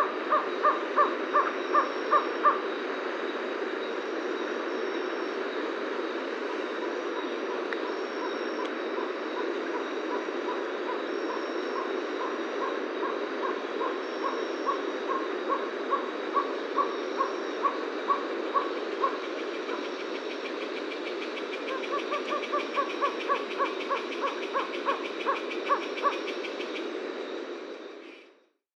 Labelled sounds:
Slaty-tailed Trogon (Trogon massena)
- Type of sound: song